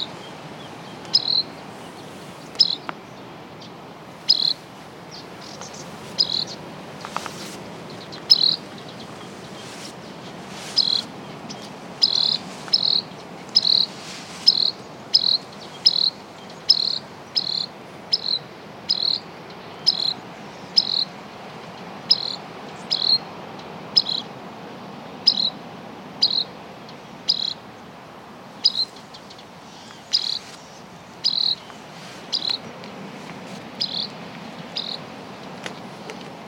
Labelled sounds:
Rock Wren (Salpinctes obsoletus)
- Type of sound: call